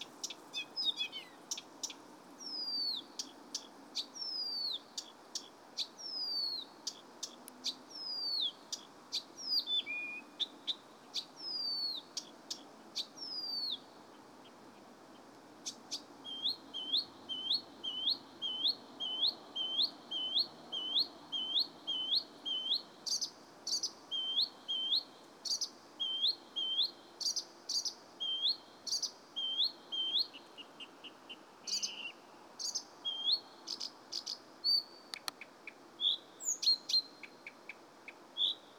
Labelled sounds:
Blyth's Reed Warbler (Acrocephalus dumetorum)
- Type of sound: song